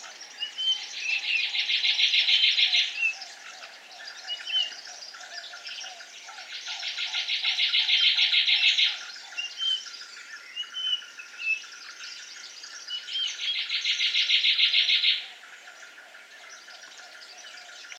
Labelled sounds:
Evergreen Forest Warbler (Bradypterus lopezi)
- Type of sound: song